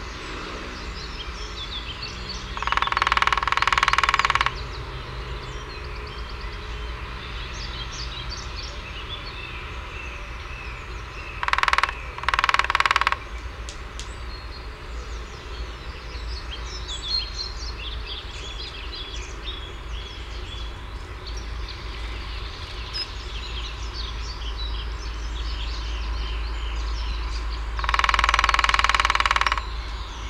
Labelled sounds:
Lesser Spotted Woodpecker (Dryobates minor)
- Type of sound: drumming